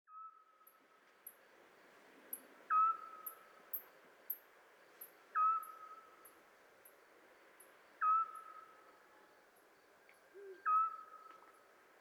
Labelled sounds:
Eurasian Scops Owl (Otus scops)
- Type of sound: song
- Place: Khar Turan National Park (near Biyārjomand), Shahrud, Semnan, Iran
- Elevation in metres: 1100
- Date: 2017-04-19 03:00